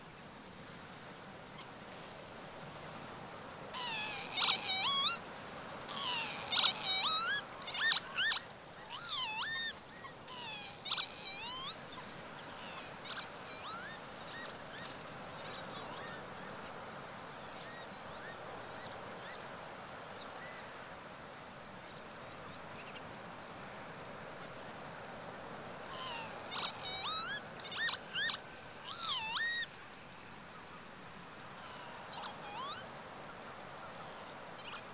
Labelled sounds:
Northern Lapwing (Vanellus vanellus)
- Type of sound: nocturnal flight call
- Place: Tacumshane, Wexford, County Wexford, Ireland
- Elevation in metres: 0
- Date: 2022-05-14 02:00